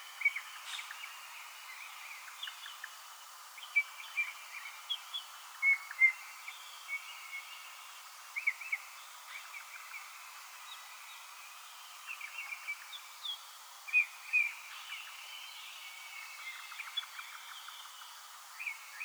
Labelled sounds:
Black-breasted Thrush (Turdus dissimilis)
- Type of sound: song